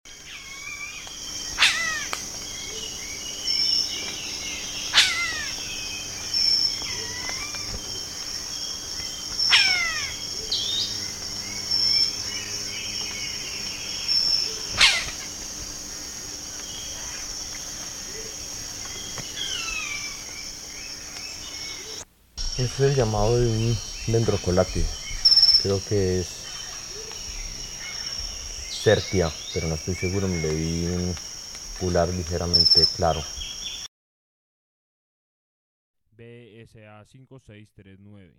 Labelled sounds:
Amazonian Barred Woodcreeper (Dendrocolaptes certhia)
- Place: PNN Chiribiquete, cunaré- Amú, Colombia
- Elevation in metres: 350
- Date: 2001-01-02